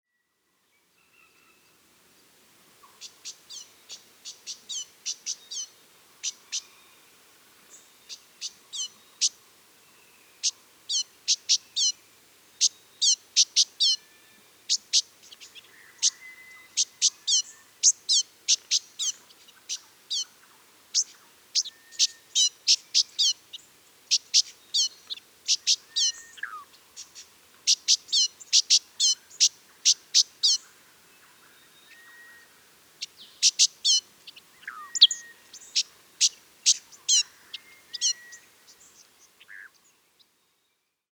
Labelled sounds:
Brown Thornbill (Acanthiza pusilla)
- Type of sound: call
- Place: Quoiba, Devonport City Council, Tasmania, Australia
- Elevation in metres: 30
- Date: 2019-10-07 09:00